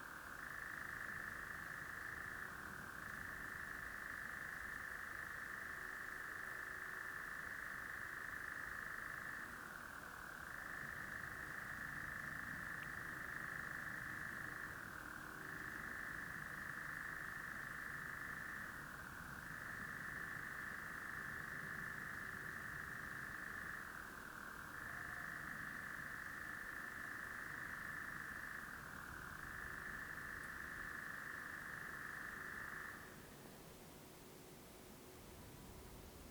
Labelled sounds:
European Nightjar (Caprimulgus europaeus)